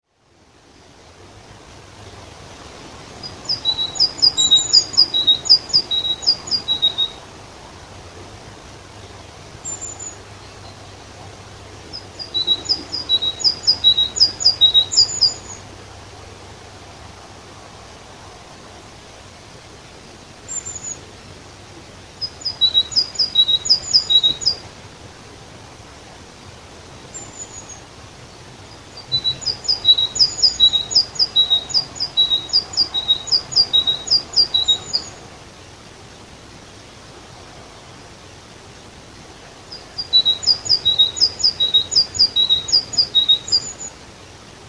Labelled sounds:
Great Tit (Parus major)
- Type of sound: song
- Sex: male
- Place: Ussoyna, Strelcha, Pazardzhik Province, Bulgaria
- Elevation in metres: 650
- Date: 2016-02-02 14:48